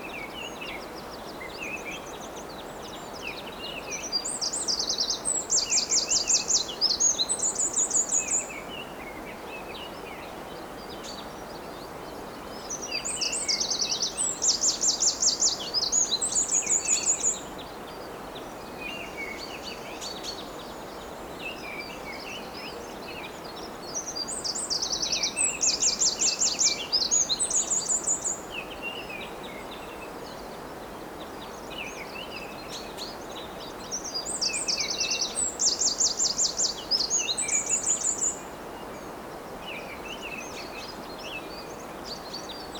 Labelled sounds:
Eurasian Wren (Troglodytes troglodytes)
- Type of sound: song